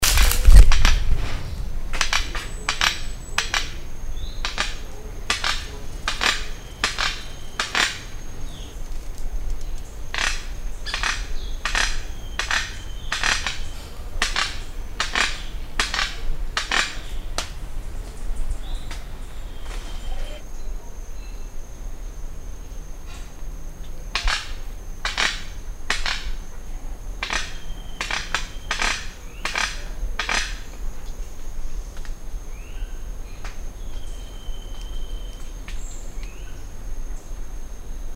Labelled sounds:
Yellow-eared Toucanet (Selenidera spectabilis)
- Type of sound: call
- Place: Altos del Torreon, Altos de Cerro Azul, Eastern Panama, Panama
- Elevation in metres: 850
- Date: 2009-03-29
- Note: Male calling in family feeding group